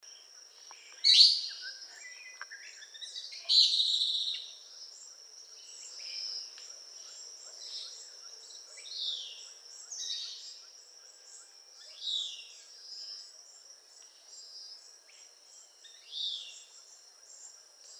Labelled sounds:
Thick-billed Kingbird (Tyrannus crassirostris)
- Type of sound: call
- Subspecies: pompalis
- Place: Parque La Colorada, Álamos, Sonora, Mexico
- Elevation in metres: 400
- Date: 2018-07-24 19:27
- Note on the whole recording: multiple birds, interval shortened at 1:09; vesper calling